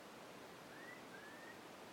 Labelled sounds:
Eurasian Curlew (Numenius arquata)
- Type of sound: nocturnal flight call
- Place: Great Britain (near Bangor), Gwynedd, Wales, United Kingdom
- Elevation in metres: 60
- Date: 2021-04-13 00:30